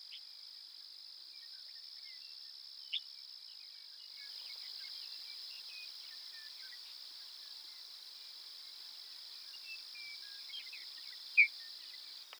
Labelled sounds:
Western Meadowlark (Sturnella neglecta)
- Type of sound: call